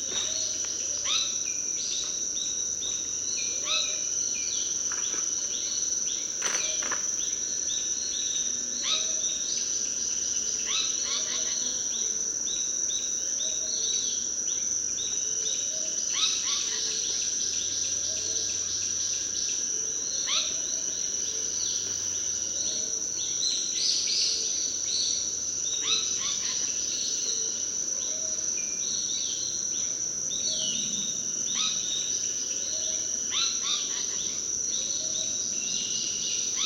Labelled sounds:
Japanese Paradise Flycatcher (Terpsiphone atrocaudata)